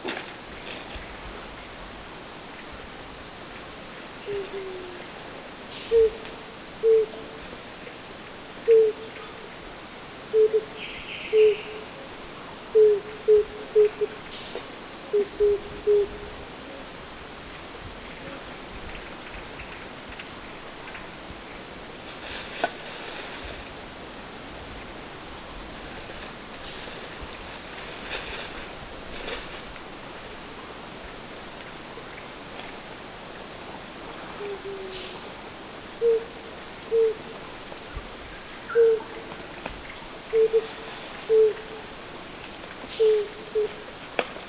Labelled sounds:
Tambourine Dove (Turtur tympanistria)
- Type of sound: song